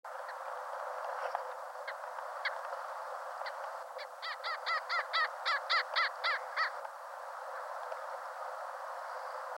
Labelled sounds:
Black Skimmer (Rynchops niger)
- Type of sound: alarm call
- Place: Parque Nacional da Lagoa do Peixe - Mostardas, Rio Grande do Sul, Brazil
- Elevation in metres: 0
- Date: 2008-10-18 11:56
- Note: frequency filtered because of wind